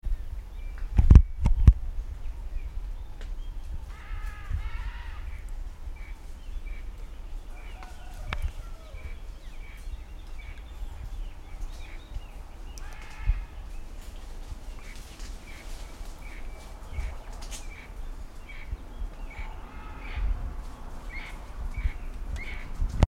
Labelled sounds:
Red-and-green Macaw (Ara chloropterus)
- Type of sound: call
- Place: Israelândia, Israelândia, Goiás, Brazil
- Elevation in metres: 420
- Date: 2017-03-31 08:23
- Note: In dry forest atop Pesque Pague Pirarucu, with Márcia Pâmela Carvalho e Erika Cristina Valadão